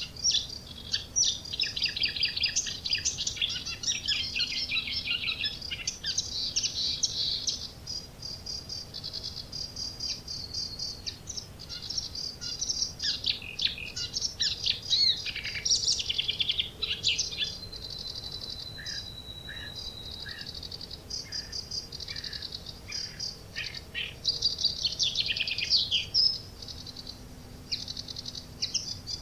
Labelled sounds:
Marsh Warbler (Acrocephalus palustris)
- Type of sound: song